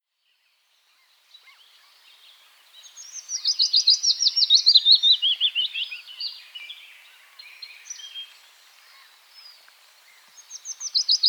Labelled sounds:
Willow Warbler (Phylloscopus trochilus)
- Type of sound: song
- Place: Särna, Dalarna, Sweden
- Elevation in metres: 440
- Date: 2015-06-03 06:00